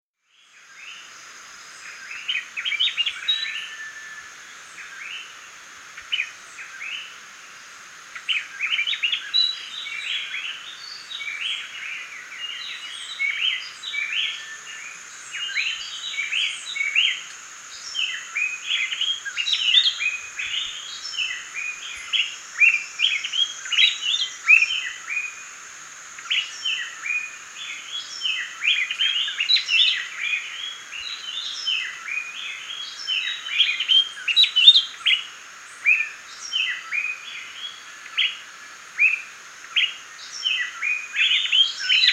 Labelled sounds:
Sooty-headed Wren (Pheugopedius spadix)
- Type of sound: song
- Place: PN Tatamá, Montezuma trail near Pueblo Rico, Risaralda, Colombia
- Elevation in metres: 1600
- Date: 2010-01-01 15:45